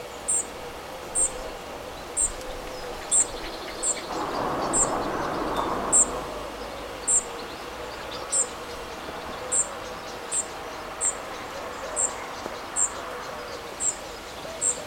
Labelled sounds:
Spotted Flycatcher (Muscicapa striata)
- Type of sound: begging call
- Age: juvenile
- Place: Plan d'eau de Sougé (near Sougé), Loir-et-Cher, Centre-Val de Loire, France
- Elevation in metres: 60
- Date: 2022-07-16 19:00